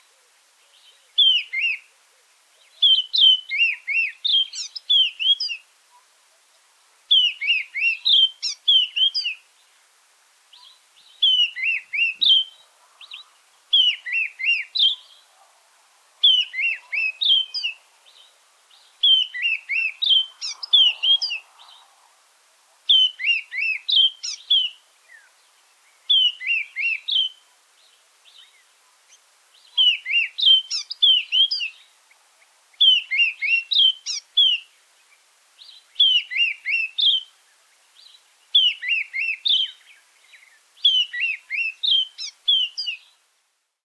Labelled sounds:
White-browed Scrub Robin (Cercotrichas leucophrys)
- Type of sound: song